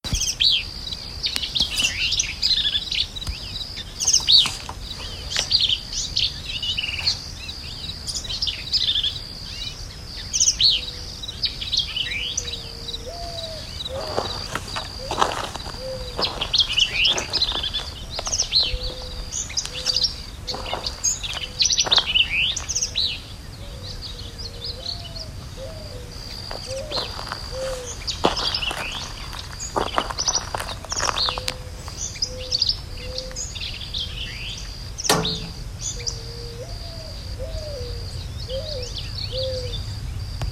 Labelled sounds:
Black-capped Vireo (Vireo atricapilla)
- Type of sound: song
- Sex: male
- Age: adult
- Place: Merkel, Taylor County, Texas, United States
- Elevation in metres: 650
- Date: 2021-05-06 20:00
- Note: Amplified. Changed from MP4 to MP3 On a bridge over a creek branch. The singing white-eyed vireo is nearly as prominent are the black-capped vireo